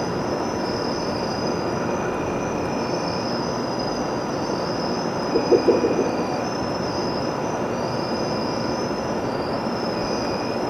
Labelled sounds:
Spectacled Owl (Pulsatrix perspicillata)
- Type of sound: call